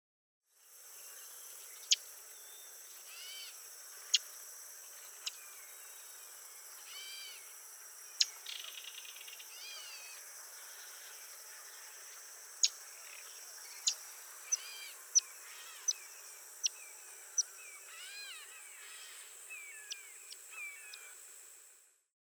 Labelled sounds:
Palm Warbler (Setophaga palmarum)
- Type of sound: call, flight call
- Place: Orlando Wetlands, Christmas, Orange County, Florida, United States
- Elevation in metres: 0
- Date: 2013-10-16 09:16
- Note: edge of marsh, first it called from ground and then it called in flight with obviously different calls